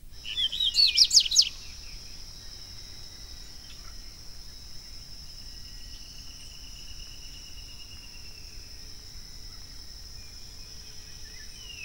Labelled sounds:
Yellow-bellied Seedeater (Sporophila nigricollis)
- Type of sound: song
- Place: Carajás, Aguas Claras area, Pará, Brazil
- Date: 2005-01-21 07:30
- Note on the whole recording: ID certainty 100%. (Archiv. tape 357 side A track 24 seq. A)